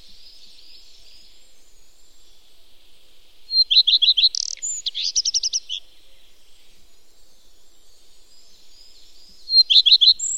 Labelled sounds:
Common Redstart (Phoenicurus phoenicurus)
- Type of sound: song